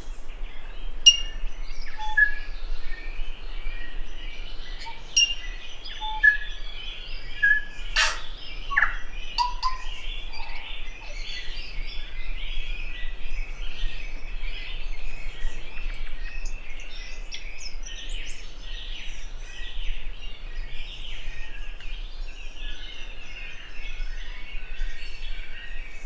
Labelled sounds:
Tui (Prosthemadera novaeseelandiae)
- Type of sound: song